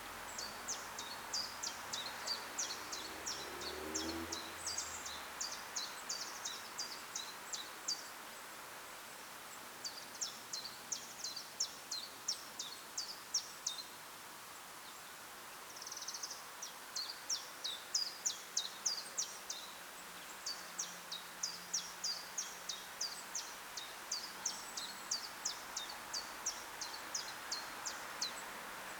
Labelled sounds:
Common Chiffchaff (Phylloscopus collybita)
- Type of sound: song
- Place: Bielefeld, Sieben Hügel (near Bielefeld), Detmold, Nordrhein-Westfalen, Germany
- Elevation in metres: 140
- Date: 2021-09-22 07:26
- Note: Audiomoth v1.1.0